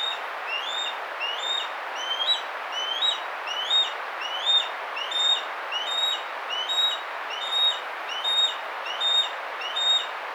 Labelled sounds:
Harris's Hawk (Parabuteo unicinctus)